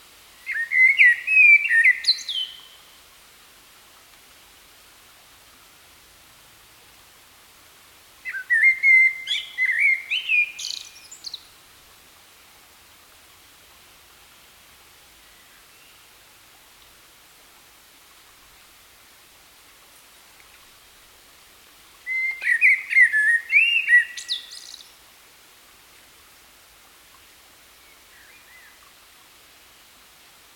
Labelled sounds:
Common Blackbird (Turdus merula)
- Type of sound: song